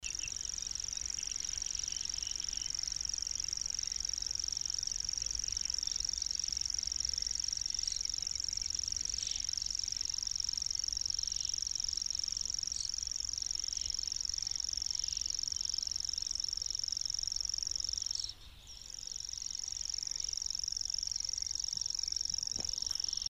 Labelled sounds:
Common Grasshopper Warbler (Locustella naevia)
- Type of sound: song
- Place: Brandenburg (near Dissen-Striesow), Brandenburg, Germany
- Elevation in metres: 60
- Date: 2017-05-16 05:30